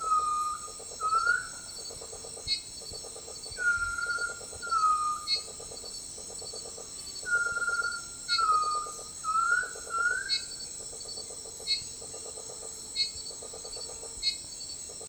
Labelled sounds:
Tawny-faced Quail (Rhynchortyx cinctus)
- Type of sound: song